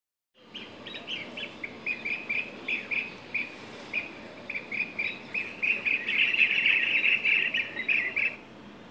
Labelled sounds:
Blue-throated Bee-eater (Merops viridis)
- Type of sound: call
- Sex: female
- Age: adult, juvenile
- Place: Singapore
- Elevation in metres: 10
- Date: 2019-01-12 09:00
- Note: Family of adult and younger bee-eaters perched on branches of clump of trees at edge of water of MacRitchie Reservoir, after hunting earlier. Birds directly overhead at about 5 metres high